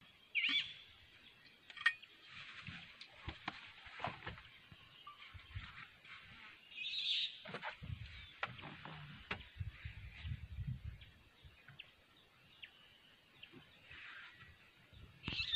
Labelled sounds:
Red-bellied Parrot (Poicephalus rufiventris)
- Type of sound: call
- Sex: male
- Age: adult
- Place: Zange Gate, Mkomazi NP, Tanzania
- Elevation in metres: 1000
- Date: 2020-10-17 8:11
- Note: bird perch on a baobab branch near the road